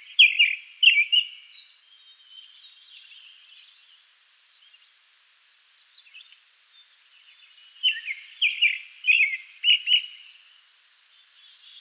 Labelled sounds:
American Robin (Turdus migratorius)
- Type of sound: song